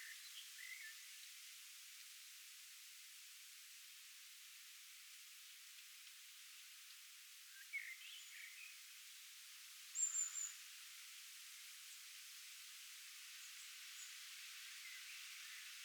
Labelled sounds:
Long-tailed Tit (Aegithalos caudatus)
- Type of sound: call